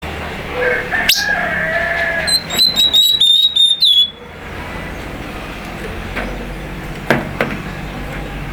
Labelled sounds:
Amazonian Grosbeak (Cyanoloxia rothschildii)
- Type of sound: song
- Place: Roura, Cacao, bourg, French Guiana
- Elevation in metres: 20
- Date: 2012-06-01 06:30